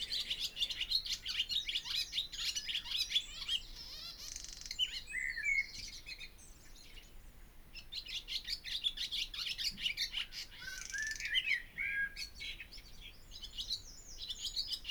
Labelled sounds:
Barn Swallow (Hirundo rustica)
- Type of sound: song